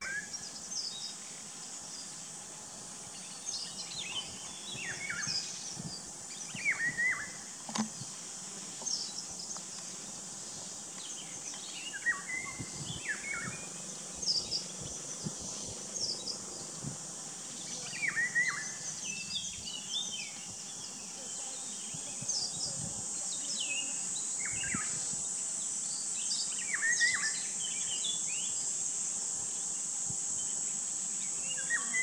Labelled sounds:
Eurasian Golden Oriole (Oriolus oriolus)
- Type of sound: call, song
- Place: Tisbilene, Djemaa Beni Habibi, Wilaya de Jijel, Algeria
- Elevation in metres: 500
- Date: 2017-07-06 07:00
- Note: j'aimerai bien savoir les chants de ces oiseaux